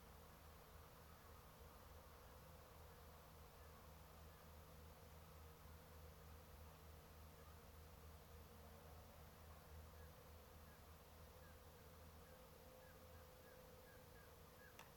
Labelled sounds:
Common Scoter (Melanitta nigra)
- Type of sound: nocturnal flight call